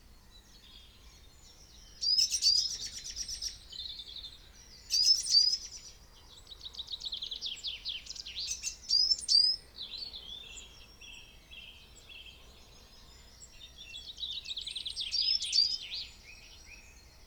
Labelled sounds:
Coal Tit (Periparus ater)
- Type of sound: call